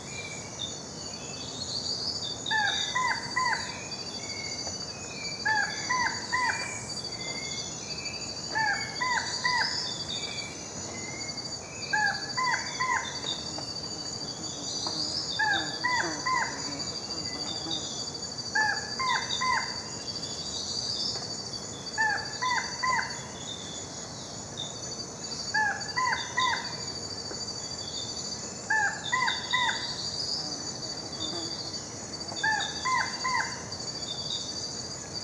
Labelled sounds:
Lined Forest Falcon (Micrastur gilvicollis)
- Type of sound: song